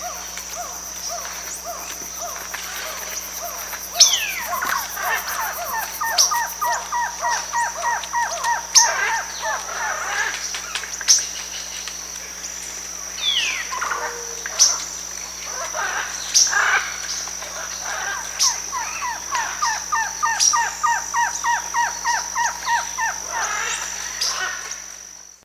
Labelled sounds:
Black-tailed Trogon (Trogon melanurus)
- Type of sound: song